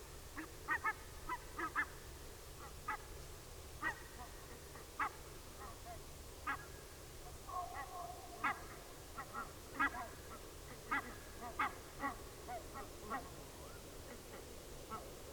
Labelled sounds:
Barnacle Goose (Branta leucopsis)